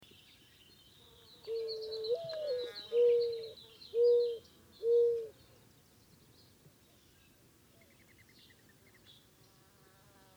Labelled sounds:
Mourning Dove (Zenaida macroura)
- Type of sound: song
- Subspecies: marginella
- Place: San Simon Cienega, Cochise County, Arizona, United States
- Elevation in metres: 1100
- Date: 2020-04-14 07:52